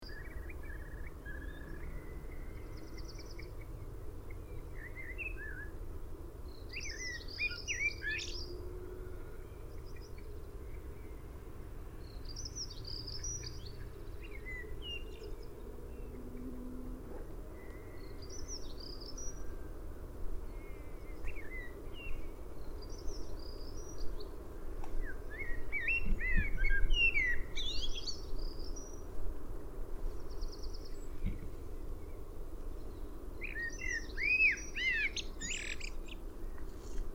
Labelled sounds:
Common Blackbird (Turdus merula)
- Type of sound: aberrant, call, song
- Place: Great Britain (near Quernmore), Lancashire, England, United Kingdom
- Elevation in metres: 110
- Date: 2021-03-31 20:00